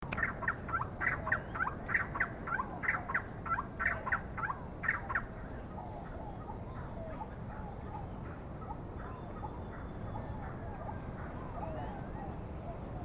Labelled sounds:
Giant Wren (Campylorhynchus chiapensis)
- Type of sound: song
- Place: Puerto Arista, Chiapas, Mexico
- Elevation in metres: 9
- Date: 2010-07-17